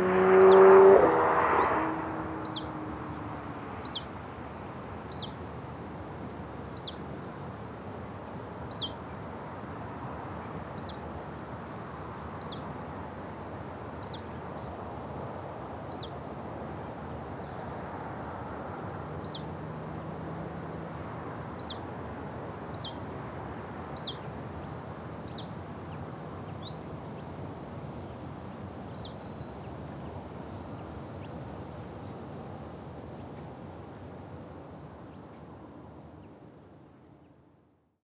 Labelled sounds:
Common Chiffchaff (Phylloscopus collybita)